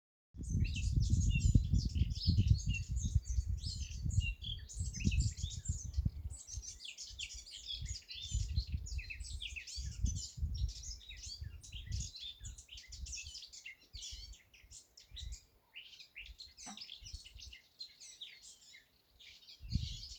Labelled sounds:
Eurasian Blackcap (Sylvia atricapilla)
- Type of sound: song
- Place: Cerenzia, Province of Crotone, Calabria, Italy
- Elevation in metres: 360
- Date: 2022-05-24 11:30